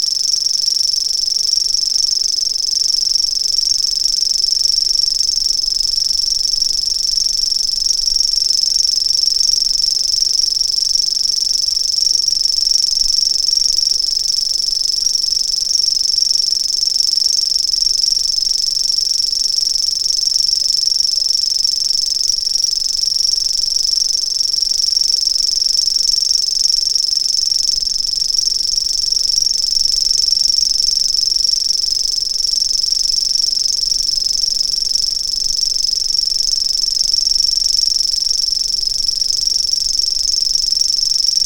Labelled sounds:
Common Grasshopper Warbler (Locustella naevia)
- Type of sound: song